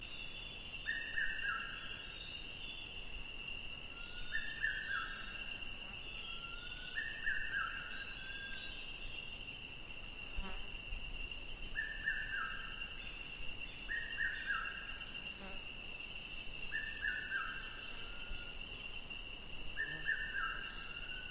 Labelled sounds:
Red-chested Cuckoo (Cuculus solitarius)
- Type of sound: song
- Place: Parc National de la Forêt de Taï, Ivory Coast
- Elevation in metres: 130
- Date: 2015-05-03 17:30